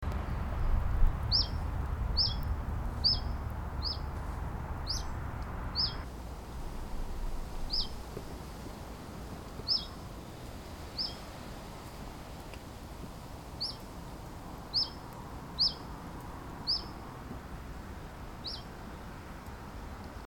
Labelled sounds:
Common Chiffchaff (Phylloscopus collybita)
- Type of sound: 'sweeoo' call, call
- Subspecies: collybita
- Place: Salwarpe, Wychavon District, Worcestershire, England, United Kingdom
- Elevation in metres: 40
- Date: 2017-04-23 19:30
- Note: 'sweeoo' calling bird